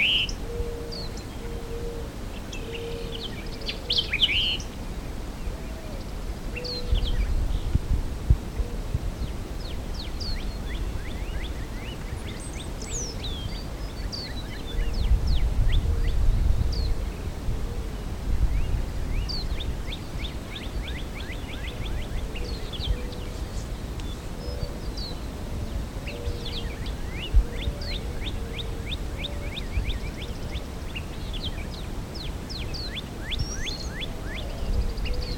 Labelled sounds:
White-eyed Vireo (Vireo griseus)
- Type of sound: song